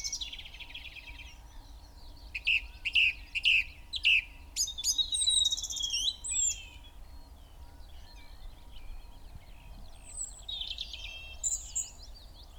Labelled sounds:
Song Thrush (Turdus philomelos)
- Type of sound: song